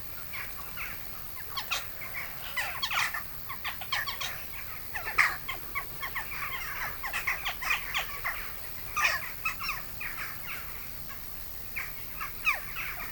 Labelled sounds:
Western Jackdaw (Coloeus monedula)